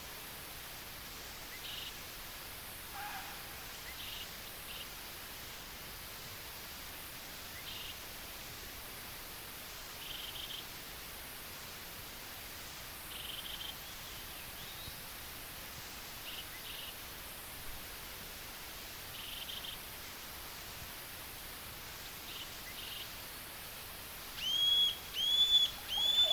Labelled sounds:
Rufous-tailed Jacamar (Galbula ruficauda)